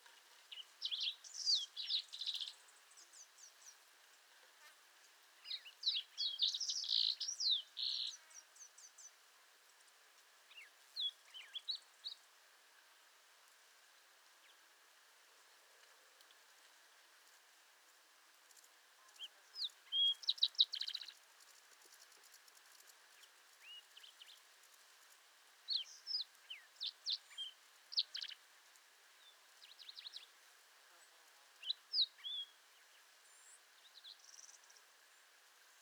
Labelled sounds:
Green-tailed Towhee (Pipilo chlorurus)